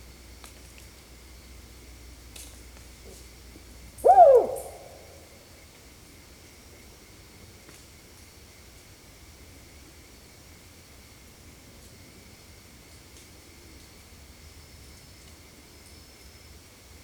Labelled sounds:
Black-banded Owl (Strix huhula)